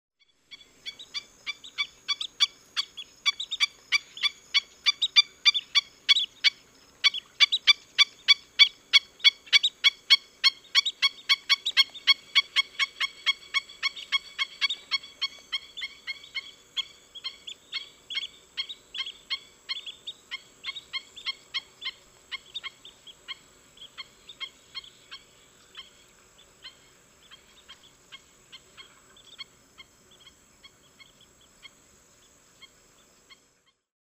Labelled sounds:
Black-necked Stilt (Himantopus mexicanus)
- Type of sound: flight call
- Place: north end of Garst Rd, Calipatria, Imperial County, California, United States
- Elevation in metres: -70
- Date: 2019-08-03 08:46
- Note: two adults flying with two full-size juveniles (identified by their fainter high-pitched calls)